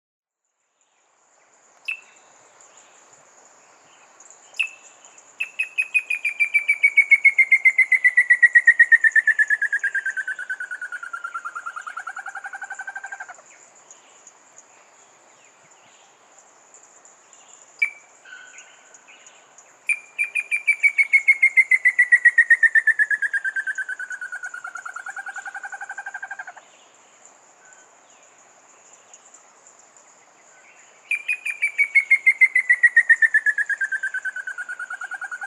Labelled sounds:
Slaty Bristlefront (Merulaxis ater)
- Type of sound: song
- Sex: male
- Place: Estrada dos tucanos, Paraibuna, São Paulo, Brazil
- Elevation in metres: 800
- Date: 2014-11-30 08:30